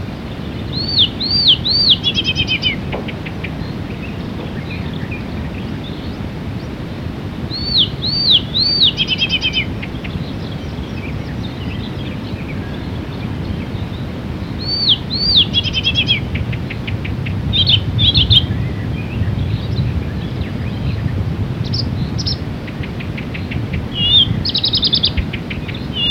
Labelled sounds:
Blyth's Reed Warbler (Acrocephalus dumetorum)
- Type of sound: song